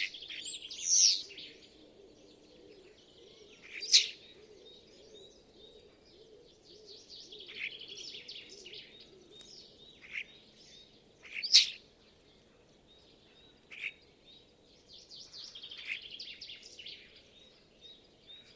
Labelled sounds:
Common Starling (Sturnus vulgaris)
- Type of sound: song